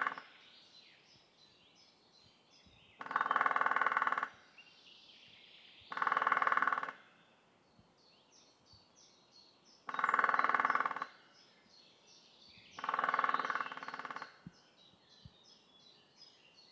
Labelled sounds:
Lesser Spotted Woodpecker (Dryobates minor)